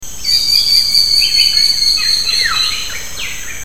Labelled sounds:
Maroon Woodpecker (Blythipicus rubiginosus)
- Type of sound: call
- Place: Pinang Jatus, Gunung Lumut Protection Forest, East Kalimantan, Borneo, Indonesia
- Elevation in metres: 100
- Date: 2005-02-22
- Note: Early morning. One bird calling from close by in a logged clearing in the forest